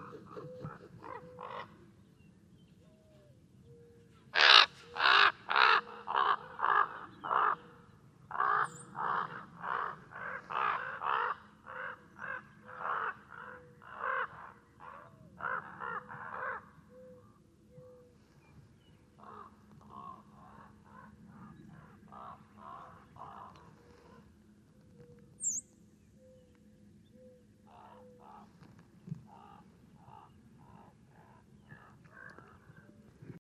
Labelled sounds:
Chihuahuan Raven (Corvus cryptoleucus)
- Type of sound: call